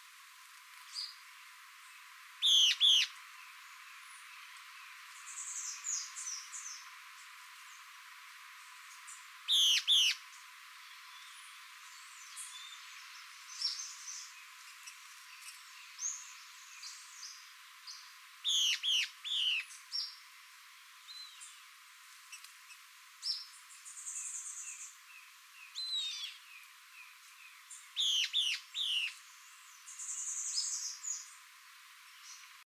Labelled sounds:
Euler's Flycatcher (Lathrotriccus euleri)
- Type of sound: song